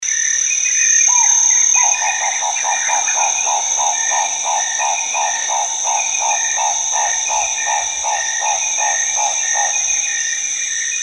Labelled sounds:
Yellow-billed Turaco (Tauraco macrorhynchus)
- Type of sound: call, song
- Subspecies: verreauxii
- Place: Korup National Park, Cameroon
- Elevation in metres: 100
- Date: 2012-03-30
- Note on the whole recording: a pair moving through a huge tree at the edge of camp